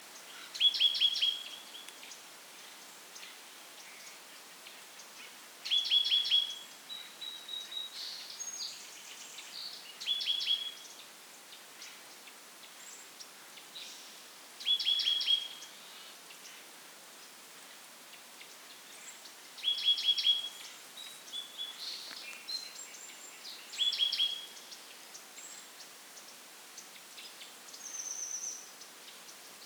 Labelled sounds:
Oak Titmouse (Baeolophus inornatus)
- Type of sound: song
- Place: Santa Margarita Ecological Reserve, San Diego County, United States
- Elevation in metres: 170
- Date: 2016-03-11 15:30
- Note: Counter-singing with another individual in oak-sycamore riparian habitat. A probable third individual was seen entering, but not exiting, a sycamore cavity. High pass filter (2000Hz, 6dB roll off), amplified (20dB)